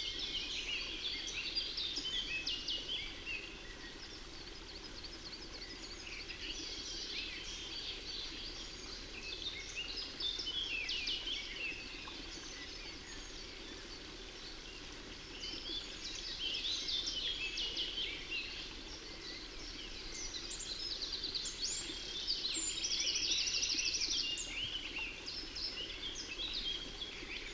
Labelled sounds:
Eurasian Wren (Troglodytes troglodytes)
- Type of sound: song